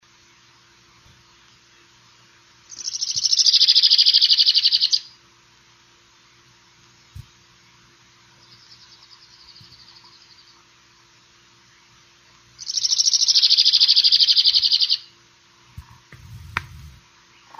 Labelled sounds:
Greenish Yellow Finch (Sicalis olivascens)
- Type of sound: song
- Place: Arequipa, Peru
- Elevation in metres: 2000
- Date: 2011-03-17